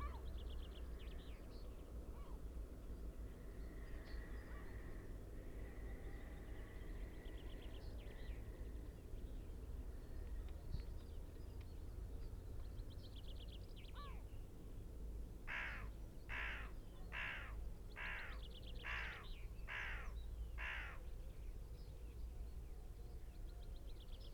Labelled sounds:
Carrion Crow (Corvus corone)